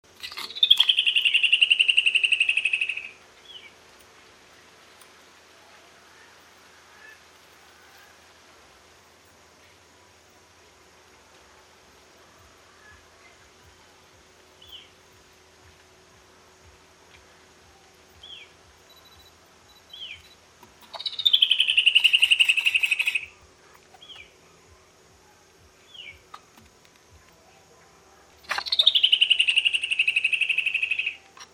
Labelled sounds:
Point-tailed Palmcreeper (Berlepschia rikeri)
- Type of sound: song
- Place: Varjão, Goiás, Brazil
- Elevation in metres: 600
- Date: 2017-07-02 16:47